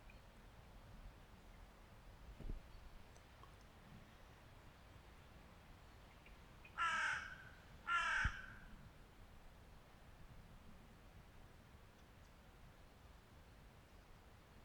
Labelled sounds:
Carrion Crow (Corvus corone)
- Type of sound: call